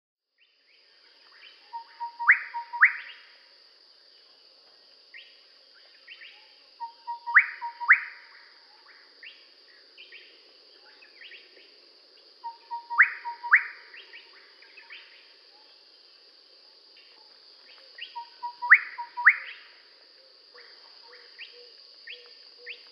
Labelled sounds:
Gorgeous Bushshrike (Telophorus viridis)
- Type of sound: song
- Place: Mavunda forest north of Nyundu, North-western province, Zambia
- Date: 2019-09-24 07:00